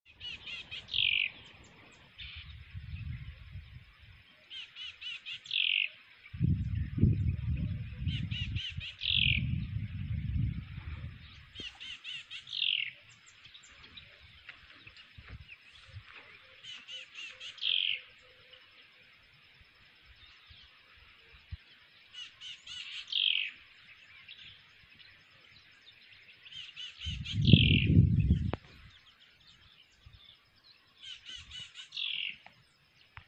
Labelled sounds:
Rattling Cisticola (Cisticola chiniana)
- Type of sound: call, song
- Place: Mandegee farm, oloitoktok, Kenya
- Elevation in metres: 1500
- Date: 2020-12-22 8:49